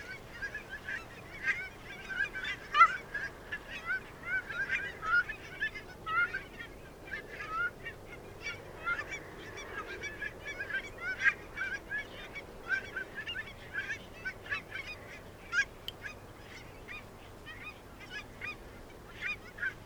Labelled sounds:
Cackling Goose (Branta hutchinsii)
- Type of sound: call